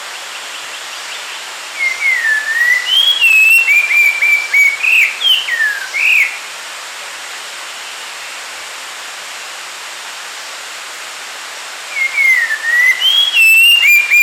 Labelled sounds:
Spot-winged Thrush (Geokichla spiloptera)
- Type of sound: song